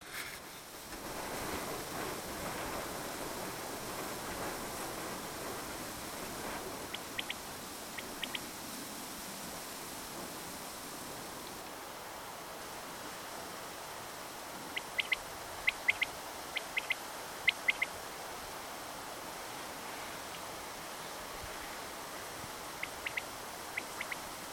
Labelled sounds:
Common Quail (Coturnix coturnix)
- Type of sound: song
- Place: V Doleh, Lavrica, Ljubljana, Slovenia
- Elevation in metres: 280
- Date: 2022-04-24 11:30